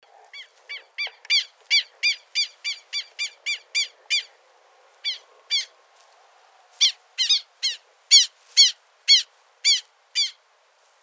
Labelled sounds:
Southern Lapwing (Vanellus chilensis)
- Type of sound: call
- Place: Parque Estadual Mata dos Godoy, Brazil
- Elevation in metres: 600
- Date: 2014-09-09 12:06